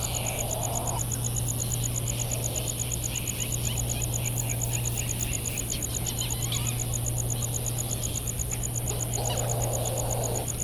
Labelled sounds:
Bonin Petrel (Pterodroma hypoleuca)